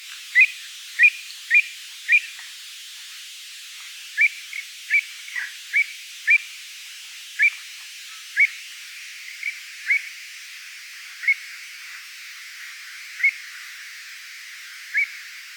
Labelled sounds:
Pied Avocet (Recurvirostra avosetta)
- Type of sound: flight call
- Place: Vauvert, Gard, Occitanie, France
- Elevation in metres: 0
- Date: 2017-03-11 06:30